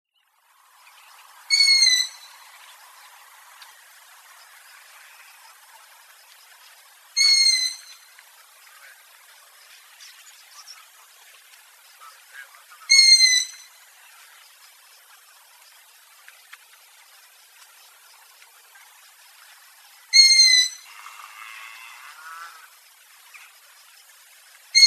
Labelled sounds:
Long-eared Owl (Asio otus)
- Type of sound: begging call
- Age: juvenile
- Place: Laarne, East Flanders, Flemish Region, Belgium
- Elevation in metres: 10
- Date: 2010-08-10 20:00
- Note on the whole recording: Kalkense Meersen Langendonk